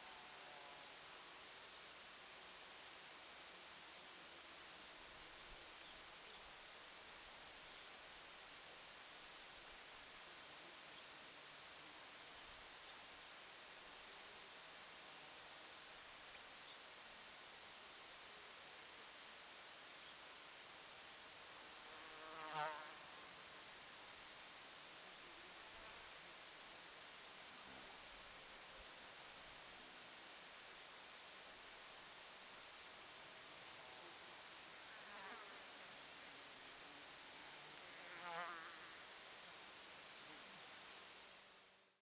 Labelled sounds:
Tree Pipit (Anthus trivialis)
- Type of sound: flight call